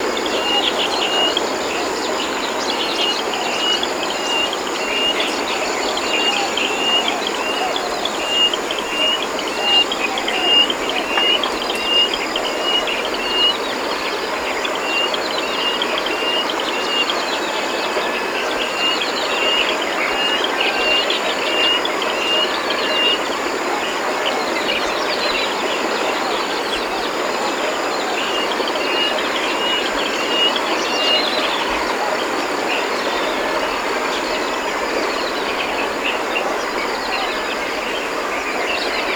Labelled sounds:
Taiwan Bush Warbler (Locustella alishanensis)
- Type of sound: call
- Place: Qingchuigo Creek Reiver Fish Reserve, Lugu Township, Nantou County, Taiwan Province, Taiwan
- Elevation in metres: 240
- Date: 2018-03-17 07:32
- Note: Tascam DR100 MKIII + Sennheiser ME 67. 15m away. Sing in smaller volume than usual in the river bank